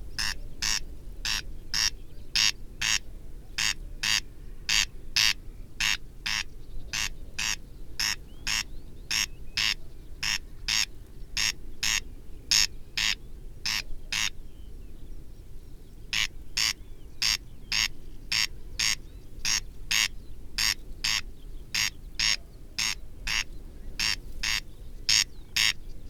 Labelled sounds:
Corn Crake (Crex crex)
- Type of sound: song